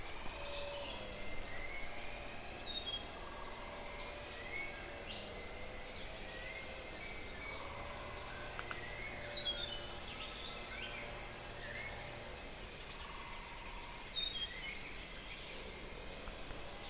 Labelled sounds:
Fulvous-chested Jungle Flycatcher (Cyornis olivaceus)
- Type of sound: song
- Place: Poring Hot Springs Sabah, Malaysia
- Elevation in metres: 560
- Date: 2019-04-05 06:30